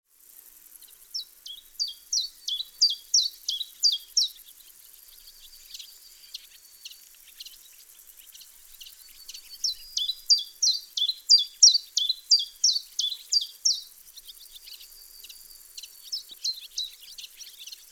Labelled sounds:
Common Chiffchaff (Phylloscopus collybita)
- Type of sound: song
- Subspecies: collybita
- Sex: male
- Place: Gmina Ełk (near Ełk), ełcki, warmińsko-mazurskie, Poland
- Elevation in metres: 130
- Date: 2016-06-29 11:00